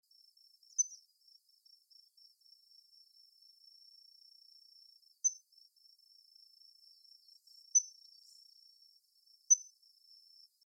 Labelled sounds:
Pale-legged Leaf Warbler (Phylloscopus tenellipes)
- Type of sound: call
- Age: adult
- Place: Shanghai, Cape Nanhui, China
- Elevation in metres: 0
- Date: 2021-05-09 05:30